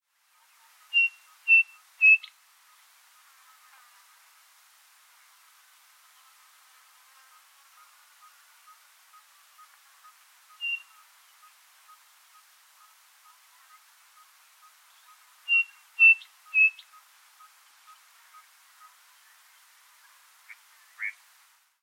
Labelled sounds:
Chinspot Batis (Batis molitor)
- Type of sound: call, song
- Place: Kap River Nature Reserve, Western District, Eastern Cape, South Africa
- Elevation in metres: 90
- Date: 2019-08-10 11:41
- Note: Combination of two short recordings made in valley scrub habitat